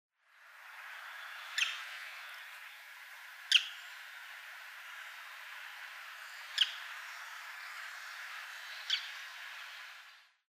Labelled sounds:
Roseate Tern (Sterna dougallii)
- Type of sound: flight call
- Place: Marathon, Monroe, Florida, United States
- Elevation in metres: 0
- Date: 2013-06-12 08:57